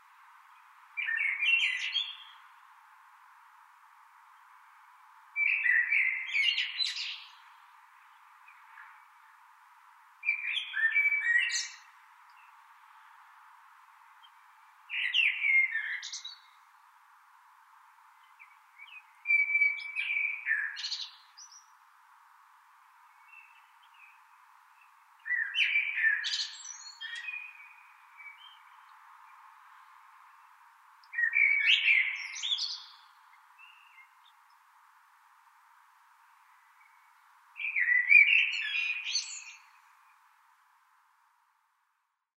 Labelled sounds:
Common Blackbird (Turdus merula)
- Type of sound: song